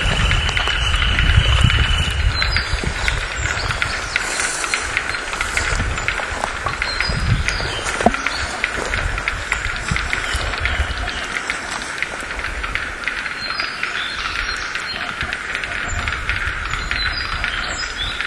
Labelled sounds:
Black-billed Capercaillie (Tetrao urogalloides)
- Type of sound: km east of Ulaan Bator ? lekking